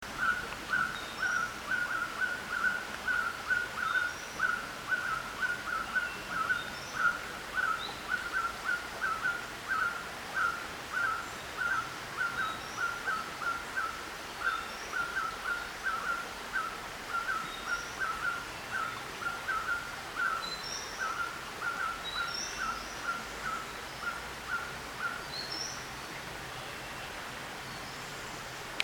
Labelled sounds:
Yellow-fronted Barbet (Psilopogon flavifrons)
- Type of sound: call
- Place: Meethirigala Forest Reserve, Sri Lanka
- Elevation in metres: 110
- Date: 2013-10-27 07:00
- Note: Habitat : Rain Forest, Eucalyptus plantation